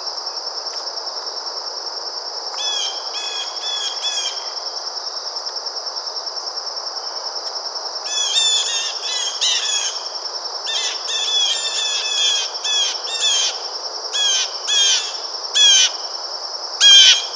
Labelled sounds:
Blue Jay (Cyanocitta cristata)